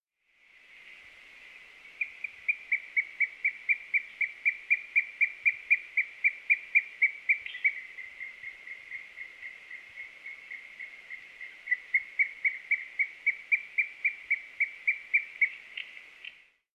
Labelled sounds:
Rufous-bellied Bush Tyrant (Myiotheretes fuscorufus)
- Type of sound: call
- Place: Manu road high, Peru
- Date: 2009-07-19 07:00
- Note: ID certainty 100%. (Archiv. tape 541 side A track 49 seq. B)